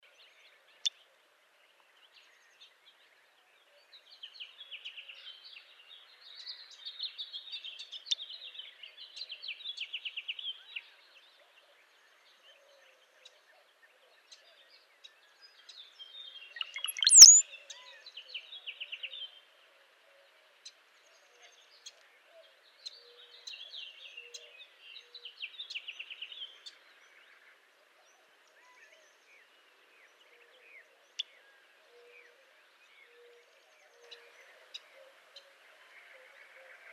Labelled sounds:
Brown-headed Cowbird (Molothrus ater)
- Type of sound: call, song
- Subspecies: obscurus
- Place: Portal, Arizona, United States
- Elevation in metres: 1400
- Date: 2015-05-24 05:25
- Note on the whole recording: periodic songs, given with the whole body shaking, interspersed with quiet plik notes